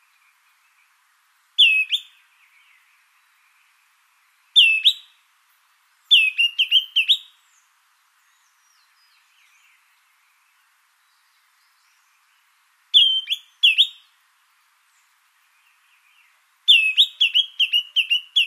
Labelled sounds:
Greenish Schiffornis (Schiffornis virescens)
- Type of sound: song
- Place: Reserva Ecológica de Guapi Açu (REGUA), RJ, Brazil
- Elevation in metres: 950
- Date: 2015-10-24 10:15
- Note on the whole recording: same bird as XC286996, after playback of it's own song